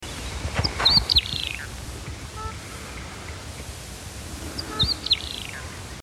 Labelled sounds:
Karoo Lark (Calendulauda albescens)
- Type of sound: song
- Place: Near intersection of R355 and road into Goegap Nature Reserve, Northern Cape, South Africa
- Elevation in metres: 798
- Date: 2003-09-17